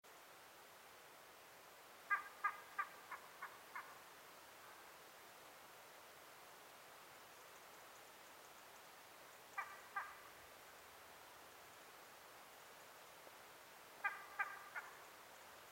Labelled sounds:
Spanish Imperial Eagle (Aquila adalberti)
- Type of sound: call, flight call
- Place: Valle del Guadiato (near Villaviciosa de Córdoba), Córdoba, Andalucía, Spain
- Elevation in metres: 320
- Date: 2017-11-29
- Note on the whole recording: Grabado en un bosque de pinos y encinas cerca de un río de aluvión